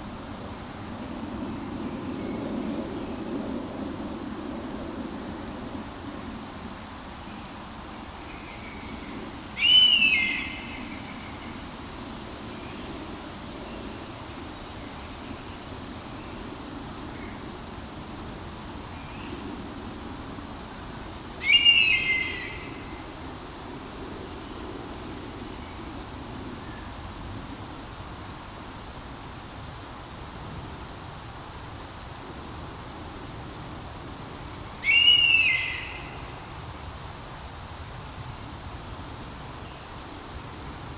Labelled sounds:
European Honey Buzzard (Pernis apivorus)